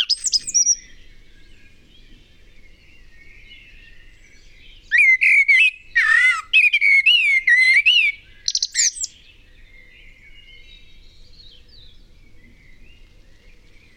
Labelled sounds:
Common Blackbird (Turdus merula)
- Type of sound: song